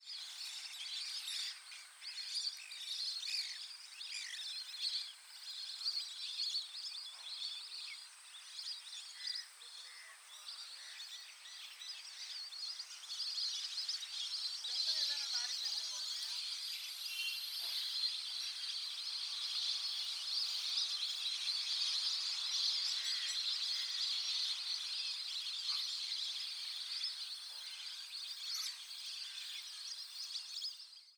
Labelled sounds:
Lesser Whistling Duck (Dendrocygna javanica)
- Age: adult
- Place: Ograbraj (near Hobdipur RV), Andaman and Nicobar Islands, India
- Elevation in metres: 0
- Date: 2022-12-14 10:30